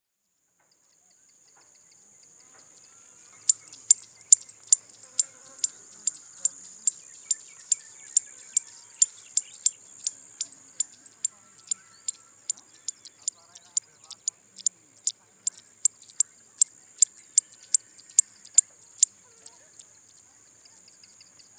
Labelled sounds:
Madagascar Cisticola (Cisticola cherina)
- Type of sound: song
- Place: La Mangrove, Toliara, Madagascar
- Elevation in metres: 0
- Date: 2015-11-08 06:15